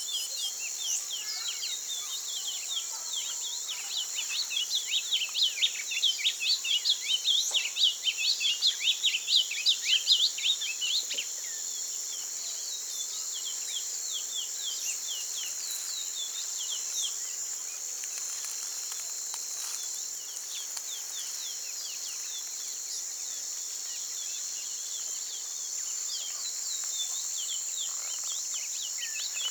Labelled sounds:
Caqueta Seedeater (Sporophila murallae)